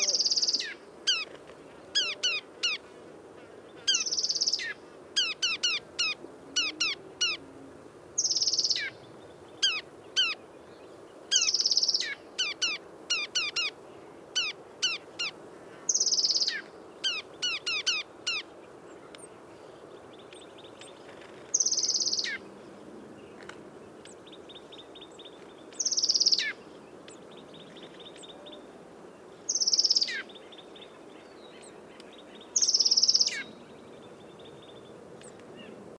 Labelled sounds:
Rufous-crowned Sparrow (Aimophila ruficeps)